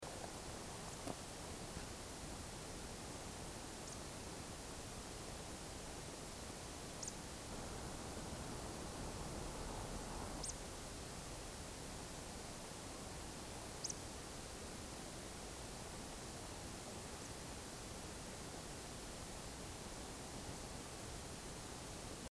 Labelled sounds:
Eurasian Woodcock (Scolopax rusticola)
- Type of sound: song
- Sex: male
- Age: adult
- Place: Jura, France
- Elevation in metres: 800
- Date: 2021-03-03 06:30